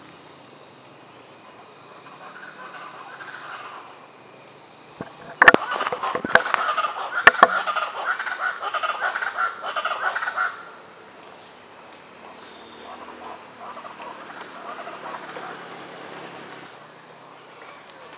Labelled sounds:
Speckled Chachalaca (Ortalis guttata)